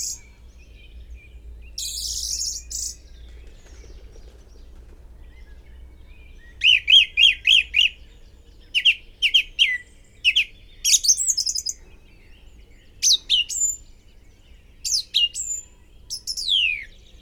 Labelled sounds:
Song Thrush (Turdus philomelos)
- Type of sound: song